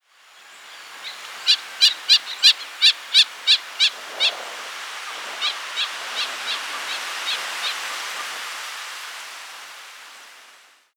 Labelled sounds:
Ivory-backed Woodswallow (Artamus monachus)
- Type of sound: song
- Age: adult
- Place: Sulawesi: Tangkoko lowlands, Indonesia
- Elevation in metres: 20
- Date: 2023-07-25 06:52